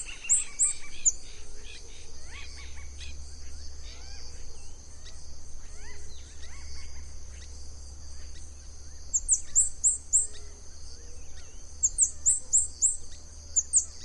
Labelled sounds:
White-chinned Sapphire (Chlorestes cyanus)
- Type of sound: song